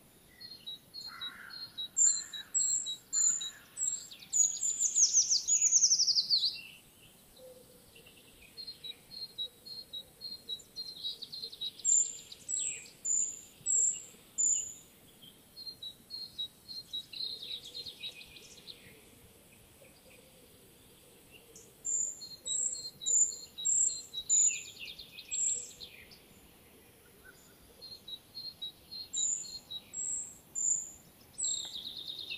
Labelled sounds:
Eurasian Treecreeper (Certhia familiaris)